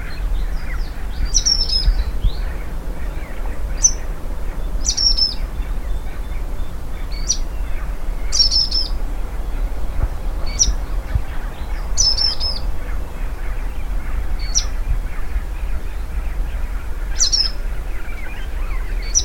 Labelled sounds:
Ochraceous-breasted Flycatcher (Nephelomyias ochraceiventris)
- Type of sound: dawn song